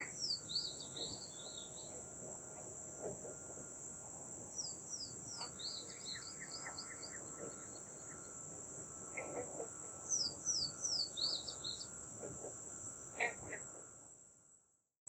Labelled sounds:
Louisiana Waterthrush (Parkesia motacilla)
- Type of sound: song
- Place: Savannah, Chatham County, Georgia, United States
- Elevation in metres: 10
- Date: 2016-07-06 08:30
- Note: Early migrant, but not particularly so. Heard in an extensive freshwater wetland area of Savannah National Wildlife Refuge, Solomon Tract, Chatham County, Georgia